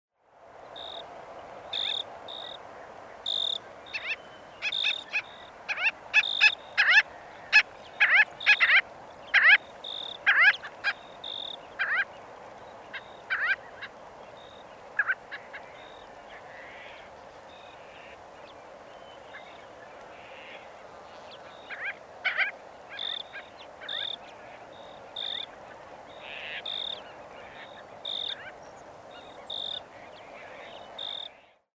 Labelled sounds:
Gull-billed Tern (Gelochelidon nilotica)
- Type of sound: flight call
- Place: Tijuana Slough NWR, trail from south end of 5th street, Imperial Beach, California, United States
- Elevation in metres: 0
- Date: 2015-04-18 09:06
- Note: a pair circled the drier parts of the estuary